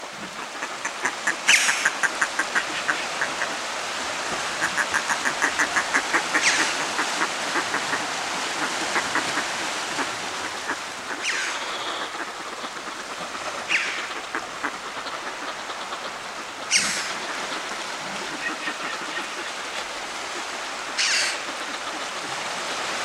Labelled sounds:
Northern Fulmar (Fulmarus glacialis)
- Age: adult
- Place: Ireland (near Ballylane), Cork, County Cork, Ireland
- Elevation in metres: 90
- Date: 2021-04-12 09:00
- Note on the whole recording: Fulmars calling on cliff face with Chough possibly in cave below